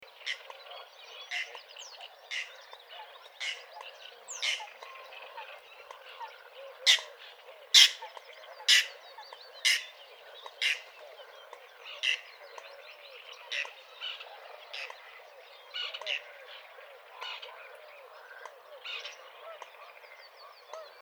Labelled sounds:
Whiskered Tern (Chlidonias hybrida)
- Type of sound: call, flight call
- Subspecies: hybrida
- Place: Gmina Urszulin, Powiat włodawski, lubelskie, Poland
- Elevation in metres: 170
- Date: 2020-05-03 10:30